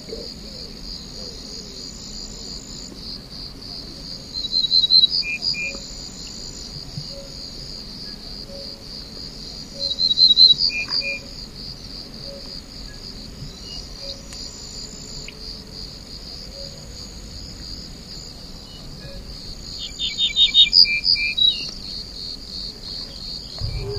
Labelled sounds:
Ortolan Bunting (Emberiza hortulana)
- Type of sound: song